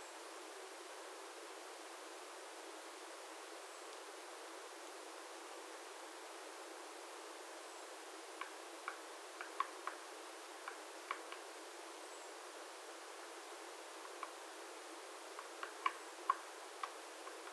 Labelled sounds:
Great Spotted Woodpecker (Dendrocopos major)